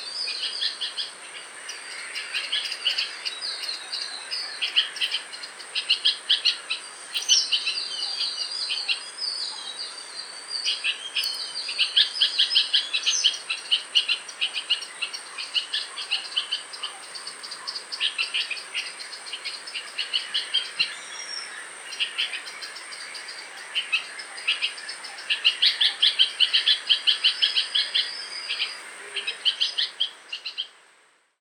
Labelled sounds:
Tawny-bellied Babbler (Dumetia hyperythra)
- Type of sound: call